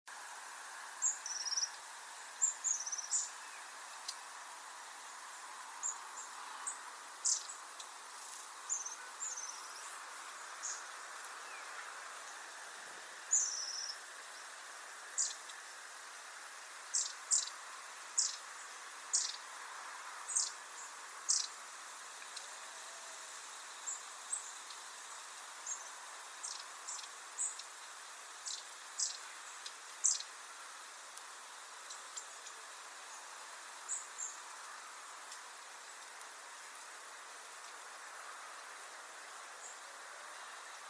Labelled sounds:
Long-tailed Tit (Aegithalos caudatus)
- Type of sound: call, flight call, song
- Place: Estuário do Âncora, Caminha, Viana do Castelo, Portugal
- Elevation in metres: 0
- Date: 2022-10-15 15:33